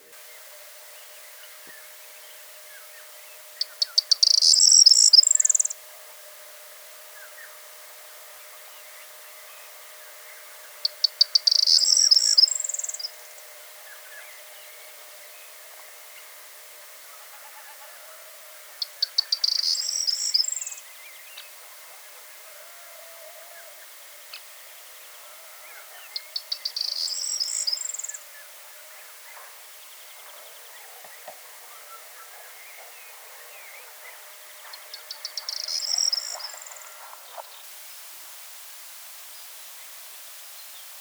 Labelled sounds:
Corn Bunting (Emberiza calandra)
- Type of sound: song
- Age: adult
- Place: Hotel El Horcajo (near Montecorto), Málaga, Andalusia, Spain
- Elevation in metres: 440
- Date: 2023-04-21 08:00